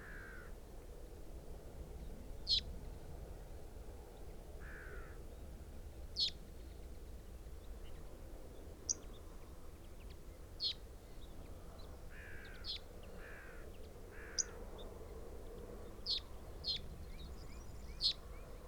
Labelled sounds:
Corn Bunting (Emberiza calandra)
- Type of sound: call